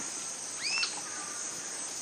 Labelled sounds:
Bluish-fronted Jacamar (Galbula cyanescens)
- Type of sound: call
- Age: adult
- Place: Linha C-30, Canutama, AM, Brazil
- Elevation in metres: 90
- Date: 2023-08-06 10:31
- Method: in the hand